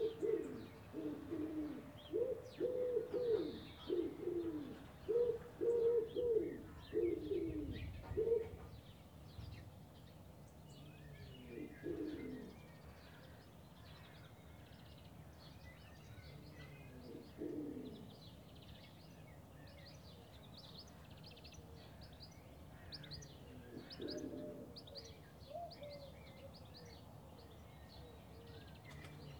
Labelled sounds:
Common Wood Pigeon (Columba palumbus)